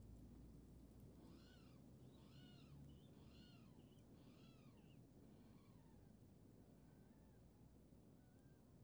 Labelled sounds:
Water Rail (Rallus aquaticus)
- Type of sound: alarm call, call
- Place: Genêts, Manche, Normandy, France
- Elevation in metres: 10
- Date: 2020-12-21 09:30
- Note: Dans la roselière